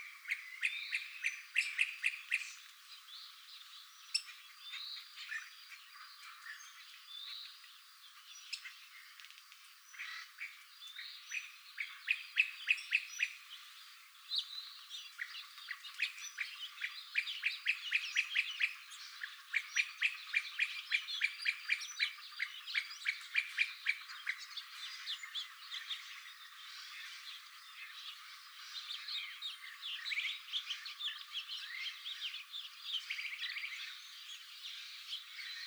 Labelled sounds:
Brown-crested Flycatcher (Myiarchus tyrannulus)
- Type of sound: call